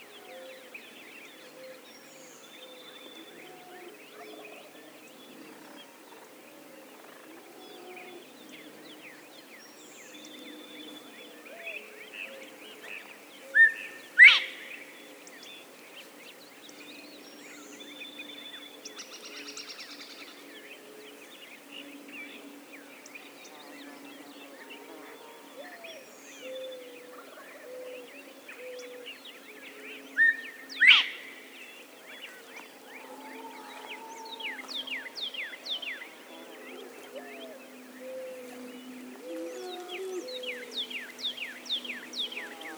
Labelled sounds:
Northern Bobwhite (Colinus virginianus)
- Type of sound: song